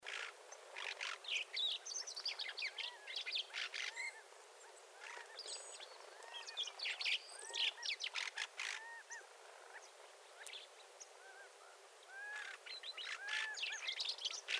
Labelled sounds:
Lark Sparrow (Chondestes grammacus)
- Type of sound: call, subsong
- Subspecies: strigatus
- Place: Rodeo, Hidalgo County, New Mexico, United States
- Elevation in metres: 1200
- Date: 2008-12-21 09:14
- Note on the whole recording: song, or 'churr chorus' of wintering bird(s), or subsong; anyway, not regular breeding song; Individual No 3 recorded